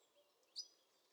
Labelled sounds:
European Pied Flycatcher (Ficedula hypoleuca)
- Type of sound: call, flight call
- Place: Fontainebleau, Seine-et-Marne, Île-de-France, France
- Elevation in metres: 130
- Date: 2020-05-18 06:00